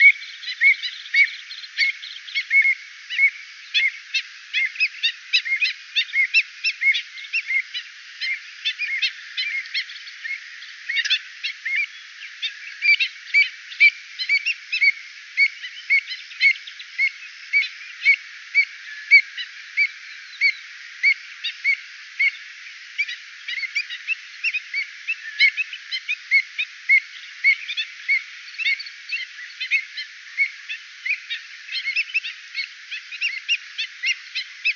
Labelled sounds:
Pied Avocet (Recurvirostra avosetta)
- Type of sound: flight call
- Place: Sigean, Aude, Languedoc-Roussillon, France
- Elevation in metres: 0
- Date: 2013-06-06 16:00